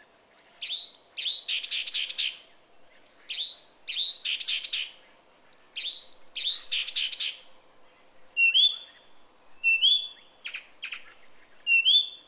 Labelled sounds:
Blyth's Reed Warbler (Acrocephalus dumetorum)